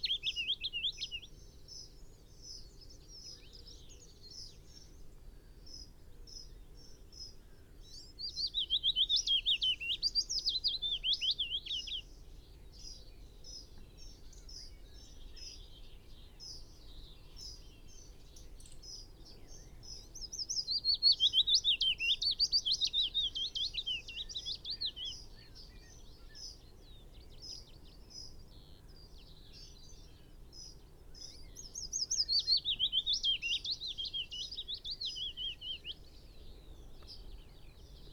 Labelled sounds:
Willow Warbler (Phylloscopus trochilus)
- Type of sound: song